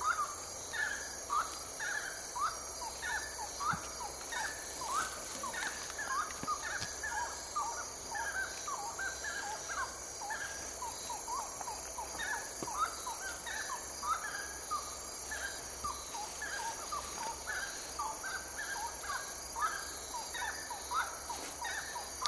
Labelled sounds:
Grey-cowled Wood Rail (Aramides cajaneus)
- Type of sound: call